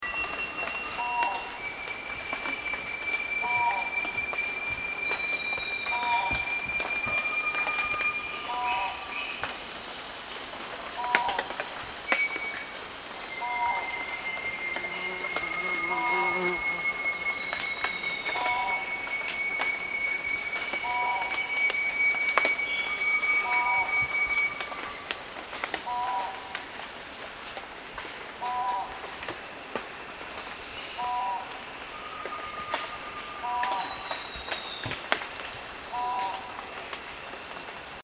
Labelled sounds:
Broad-billed Motmot (Electron platyrhynchum)
- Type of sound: song
- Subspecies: orienticola
- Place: Rio Chandless - Parque Estadual Chandless, Manoel Urbano - Acre, Brazil
- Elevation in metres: 180
- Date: 2019-05-07 06:30